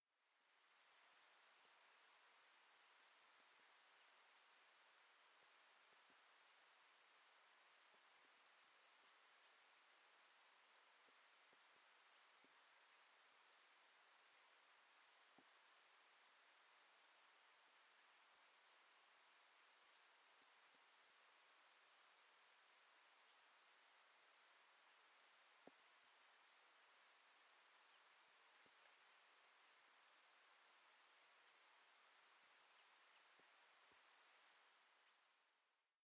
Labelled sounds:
Short-toed Treecreeper (Certhia brachydactyla)
- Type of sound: call
- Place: Villablino (near Cabrillanes), León, Castilla y León, Spain
- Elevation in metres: 1300
- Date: 2022-11-27 10:30